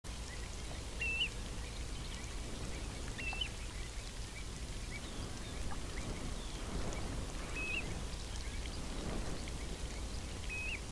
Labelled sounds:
Common Ringed Plover (Charadrius hiaticula)
- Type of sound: call
- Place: salinas de bonanza, sanlúcar de barrameda, cádiz, andalucía, Spain
- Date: 2016-06-18